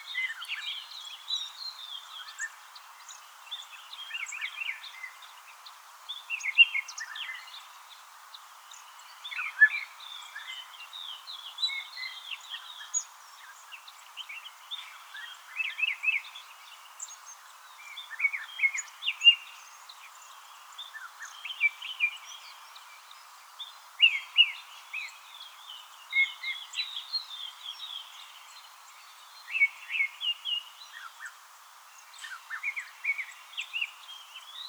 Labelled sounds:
Black-breasted Thrush (Turdus dissimilis)
- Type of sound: song